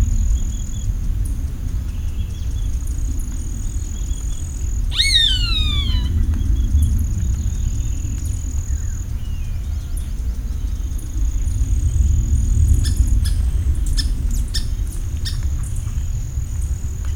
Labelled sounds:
Roadside Hawk (Rupornis magnirostris)
- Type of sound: song